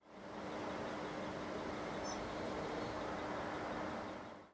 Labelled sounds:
Spotted Flycatcher (Muscicapa striata)
- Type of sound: nocturnal flight call
- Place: Arles, Bouches-du-Rhône, Provence-Alpes-Côte d'Azur, France
- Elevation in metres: 0
- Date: 2020-08-16 03:00